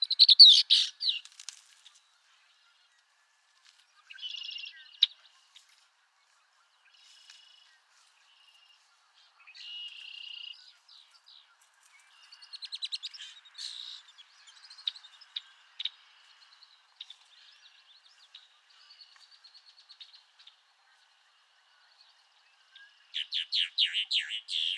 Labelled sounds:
Red-winged Blackbird (Agelaius phoeniceus)